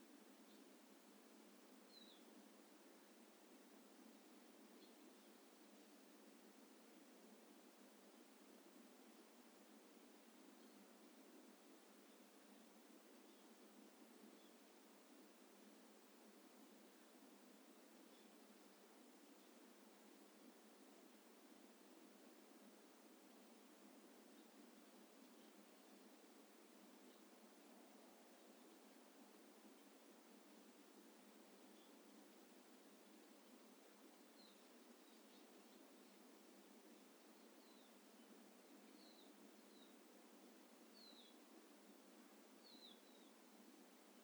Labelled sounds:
Eurasian Siskin (Spinus spinus)
- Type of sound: call